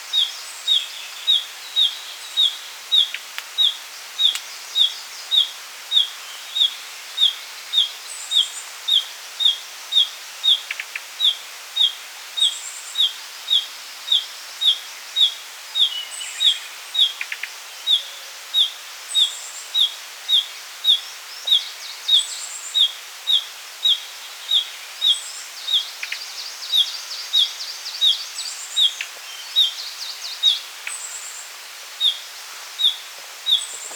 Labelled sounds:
Green-backed Flycatcher (Ficedula elisae)
- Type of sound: alarm call
- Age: adult
- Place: 西灵山(West Lingshan), Hebei, China
- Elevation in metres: 1650
- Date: 2023-07-01 07:24
- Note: bird calling in dense shrubbs as I borrowed through the branches